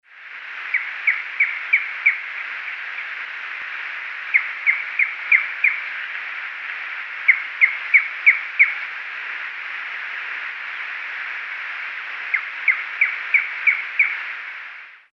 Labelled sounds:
Sandy Gallito (Teledromas fuscus)
- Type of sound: song
- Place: Ruinas de Quilmes, Tafi del Valle, tucuman, Argentina
- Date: 2000-02-02